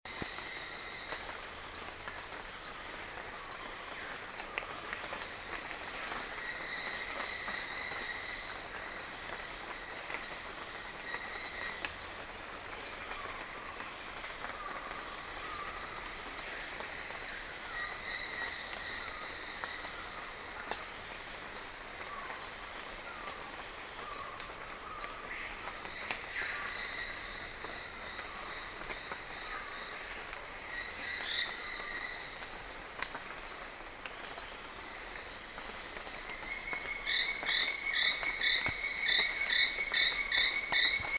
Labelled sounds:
Long-tailed Hermit (Phaethornis superciliosus)
- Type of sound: call
- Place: Tapajos National Forest, Bacia 363, Santarem, Brazil
- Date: 2011-01-26
- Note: Visual ID